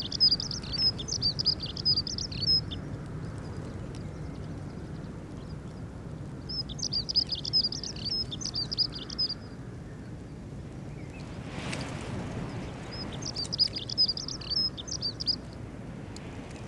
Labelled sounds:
Dunnock (Prunella modularis)